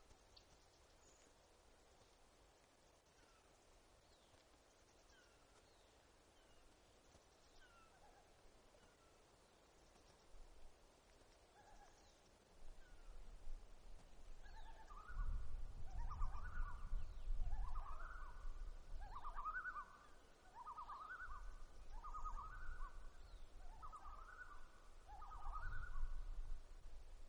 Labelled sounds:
Common Loon (Gavia immer)
- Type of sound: call